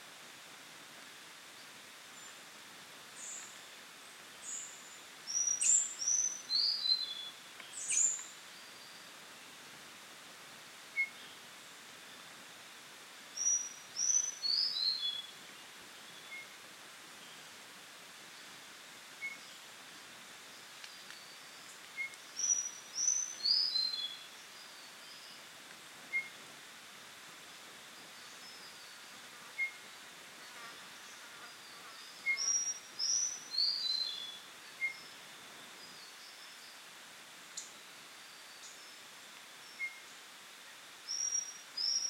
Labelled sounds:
Sulawesi Fantail (Rhipidura teysmanni)